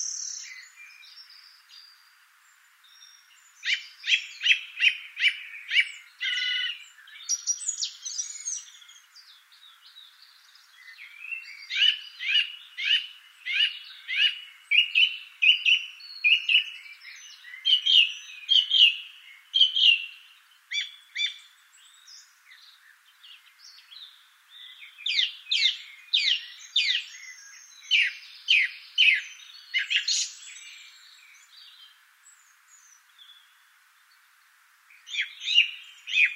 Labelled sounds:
Song Thrush (Turdus philomelos)
- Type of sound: song